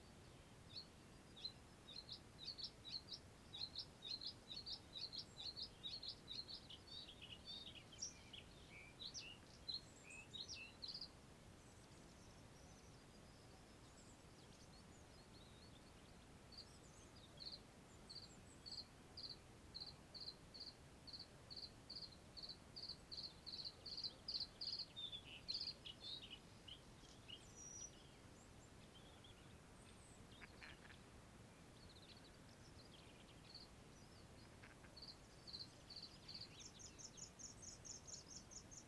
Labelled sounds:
Bluethroat (Luscinia svecica)
- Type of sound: song